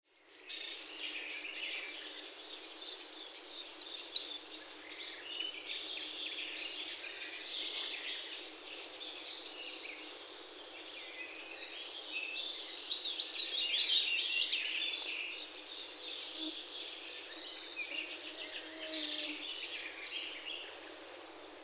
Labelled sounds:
Common Chaffinch (Fringilla coelebs)
- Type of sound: aberrant, song
- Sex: male
- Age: adult
- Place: Hornborgasjön, Västra Götaland, Sweden
- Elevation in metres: 120
- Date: 1979-06-06 00:00
- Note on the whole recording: the recording is increased by 12 db